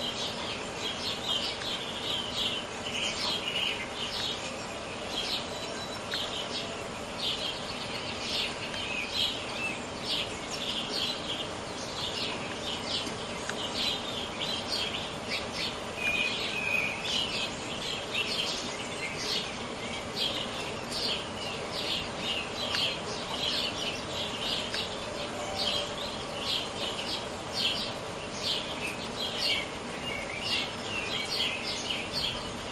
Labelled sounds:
Song Thrush (Turdus philomelos)
- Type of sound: song